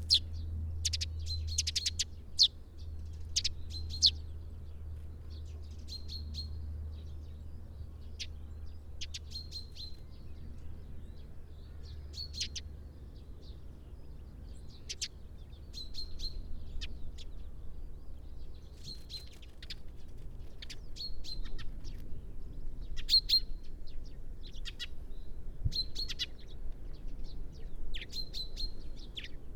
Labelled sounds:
Eurasian Tree Sparrow (Passer montanus)
- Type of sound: call